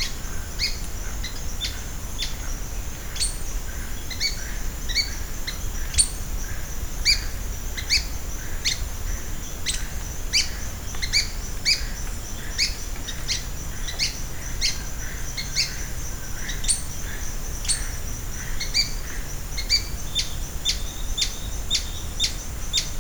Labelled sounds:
Ochre-bellied Flycatcher (Mionectes oleagineus)
- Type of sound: song